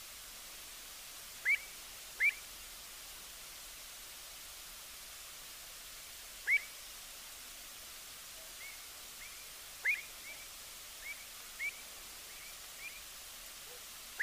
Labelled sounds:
Pied Avocet (Recurvirostra avosetta)